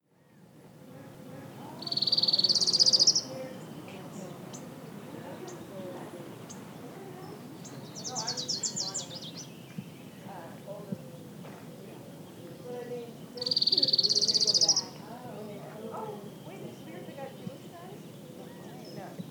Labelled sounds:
Orange-crowned Warbler (Leiothlypis celata)
- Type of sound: song
- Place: Santa Barbara, California, Inspiration Point Trail, United States
- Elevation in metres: 300
- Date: 2018-04-23 7:15